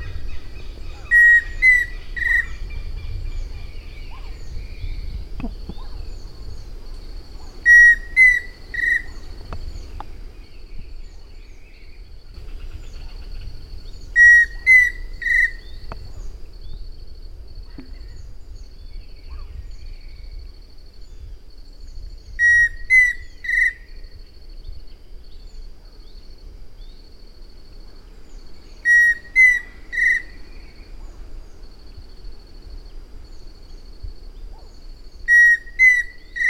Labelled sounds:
Pheasant Cuckoo (Dromococcyx phasianellus)
- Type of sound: song